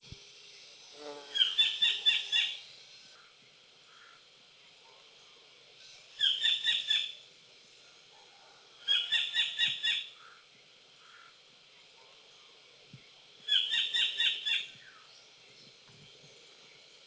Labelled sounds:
Collared Kingfisher (Todiramphus chloris)
- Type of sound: song
- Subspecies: collaris
- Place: Siaton, Negros Oriental, Central Visayas, Philippines
- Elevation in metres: 340
- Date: 2014-05-25 08:00